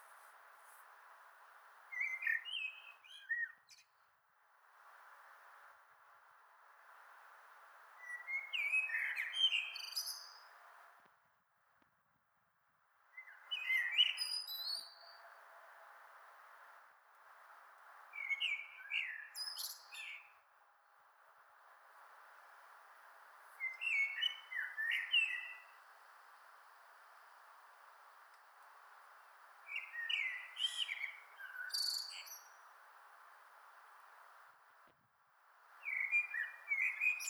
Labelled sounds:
Common Blackbird (Turdus merula)
- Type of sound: song